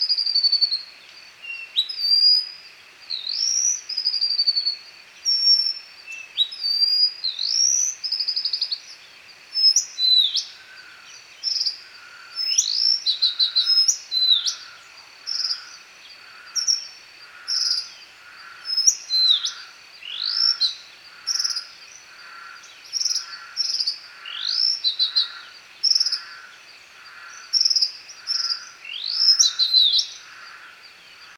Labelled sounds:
Mountain Wagtail (Motacilla clara)